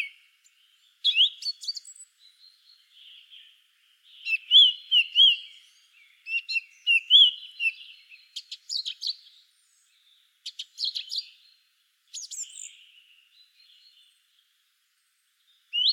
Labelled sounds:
Song Thrush (Turdus philomelos)
- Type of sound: song